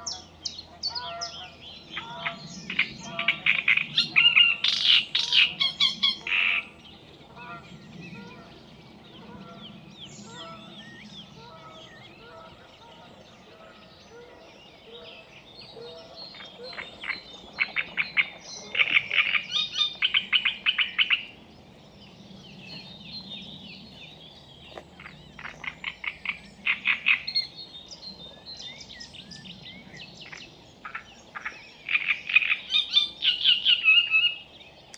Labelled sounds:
Great Reed Warbler (Acrocephalus arundinaceus)
- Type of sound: song